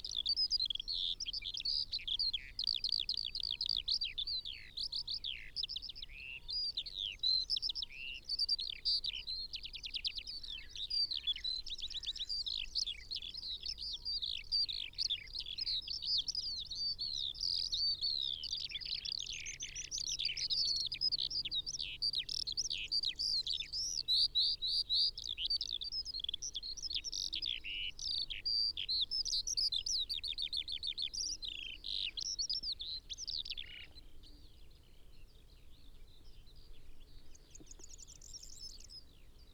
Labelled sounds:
Eurasian Skylark (Alauda arvensis)
- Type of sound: song